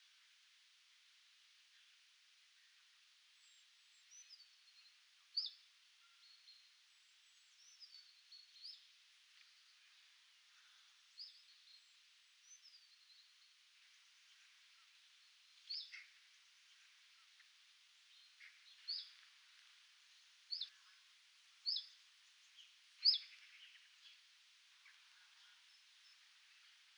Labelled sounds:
Common Chiffchaff (Phylloscopus collybita)
- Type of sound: call
- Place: Midsland, Terschelling, Friesland, Netherlands
- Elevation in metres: 0
- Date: 2018-01-20 10:20
- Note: see-oo chiff.. could this be a "tristis"??